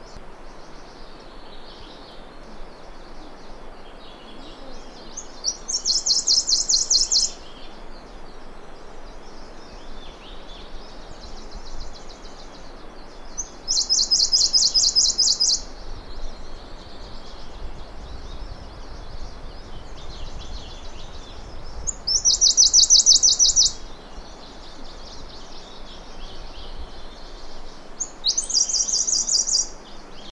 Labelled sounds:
Claudia's Leaf Warbler (Phylloscopus claudiae)
- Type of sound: song